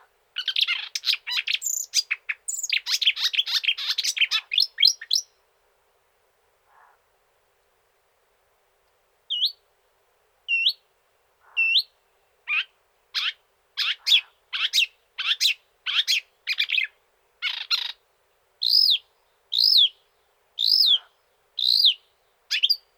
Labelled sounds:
Marsh Warbler (Acrocephalus palustris)
- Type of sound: song